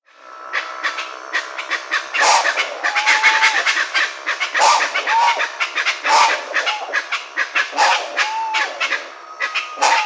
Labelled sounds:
Spix's Guan (Penelope jacquacu)
- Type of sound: call
- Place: Lower Rio Caura area, Bolivar, Venezuela
- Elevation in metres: 50
- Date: 1992-04-16
- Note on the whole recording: ID certainty 100%. (Archiv. tape 2 side A track 28 seq. A)